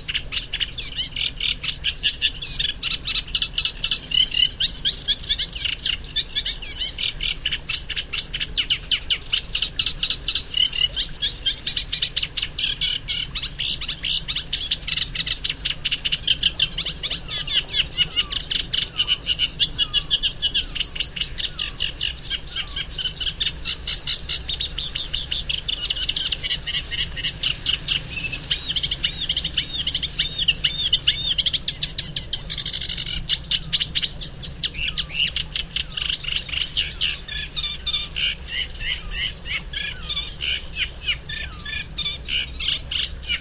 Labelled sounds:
Eurasian Reed Warbler (Acrocephalus scirpaceus)
- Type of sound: song